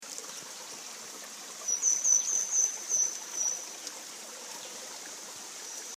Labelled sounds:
Chestnut-naped Forktail (Enicurus ruficapillus)
- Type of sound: call
- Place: Sri Phang Nga National Park, Khura Buri, Chang Wat Phang-nga, Thailand
- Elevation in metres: 70
- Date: 2016-04-14 17:30
- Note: Call made as it flushed in front of us and flew upstream, from about 40'